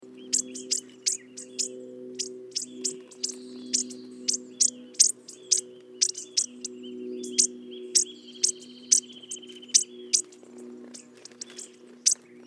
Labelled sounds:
American Bushtit (Psaltriparus minimus)
- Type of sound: call
- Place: Sand Creek Road, Colusa County, California, United States
- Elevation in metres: 170
- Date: 2016-04-20 08:59